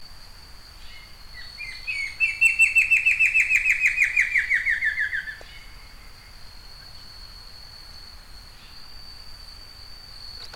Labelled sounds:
Ivory-billed Woodcreeper (Xiphorhynchus flavigaster)